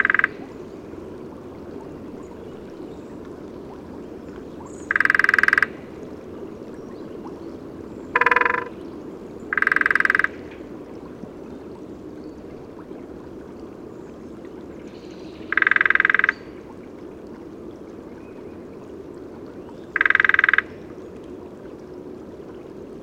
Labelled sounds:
Lesser Spotted Woodpecker (Dryobates minor)
- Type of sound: drumming